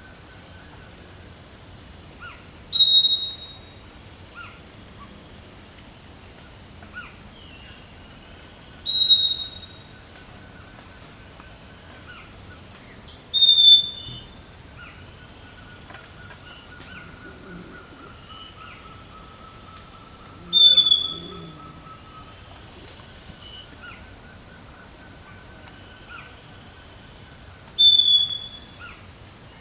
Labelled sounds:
Southern Nightingale-Wren (Microcerculus marginatus)
- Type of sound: song